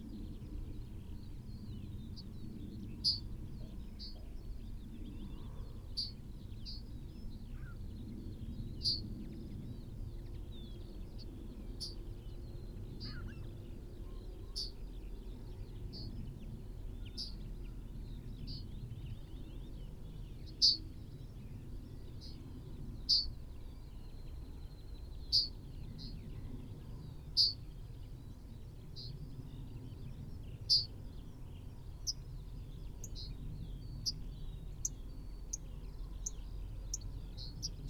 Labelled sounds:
Yellowhammer (Emberiza citrinella)
- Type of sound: call